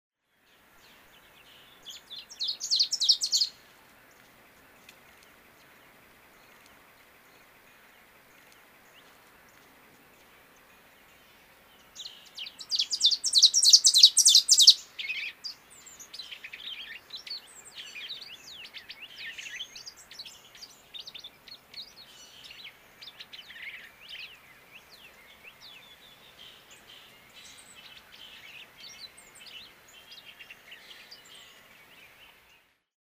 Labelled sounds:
Ovenbird (Seiurus aurocapilla)
- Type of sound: song, typical and complex song
- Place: Cape Canaveral, Brevard County, Florida, United States
- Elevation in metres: 0
- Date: 2018-03-25 08:03